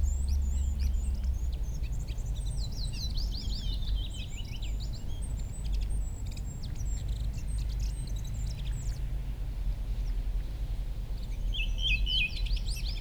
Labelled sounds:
Redwing (Turdus iliacus)
- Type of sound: song